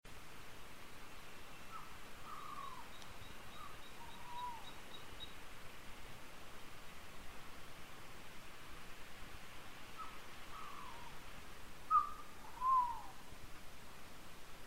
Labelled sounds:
Hispaniolan Trogon (Priotelus roseigaster)
- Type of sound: song
- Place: Baoruco NP, Dominican Republic
- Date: 2000-06-14 00:59